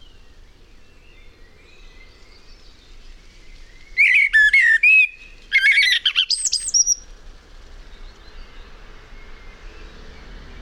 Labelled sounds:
Common Blackbird (Turdus merula)
- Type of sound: song